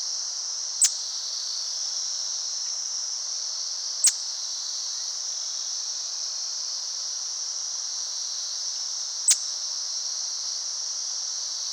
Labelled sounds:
Scaly-breasted Cupwing (Pnoepyga albiventer)
- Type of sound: call